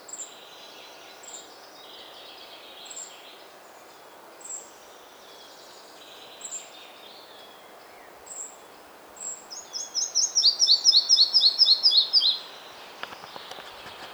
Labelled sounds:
Red-breasted Flycatcher (Ficedula parva)